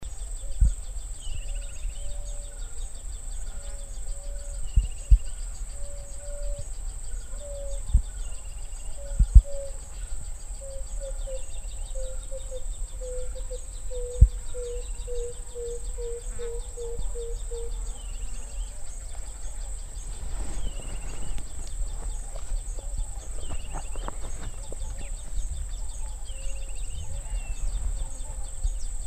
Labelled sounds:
Black-billed Wood Dove (Turtur abyssinicus)
- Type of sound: song
- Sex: male
- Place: Niwadji, Extreme North, Cameroon
- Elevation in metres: 300
- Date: 1997-11-20 16:30